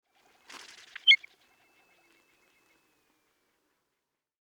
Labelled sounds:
American Golden Plover (Pluvialis dominica)
- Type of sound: alarm call
- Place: Nome, Nome Census Area, Alaska, United States
- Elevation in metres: 0
- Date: 2017-06-06 06:06